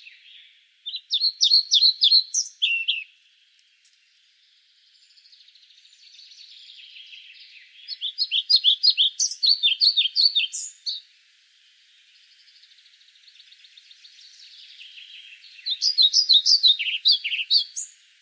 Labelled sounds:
European Pied Flycatcher (Ficedula hypoleuca)
- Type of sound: song